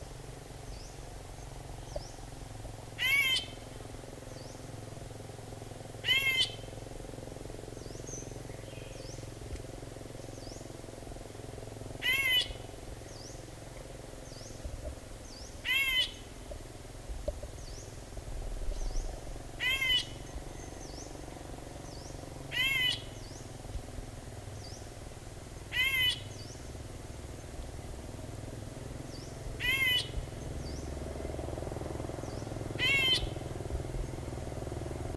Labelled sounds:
Grey-eyed Bulbul (Iole propinqua)
- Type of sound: call